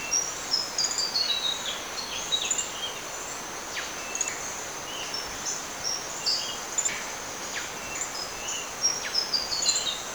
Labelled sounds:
Olive Sunbird (Cyanomitra olivacea)
- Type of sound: song
- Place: Ukami Forest, Udzungwa Mts, Iringa Region, Tanzania
- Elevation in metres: 1400
- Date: 2002-12-29
- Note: Rather fast but not untypical for the species